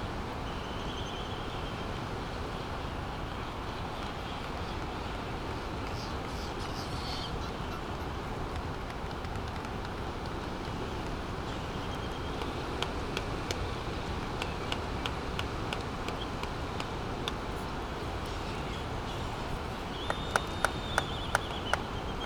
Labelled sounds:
Laysan Albatross (Phoebastria immutabilis)
- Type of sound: display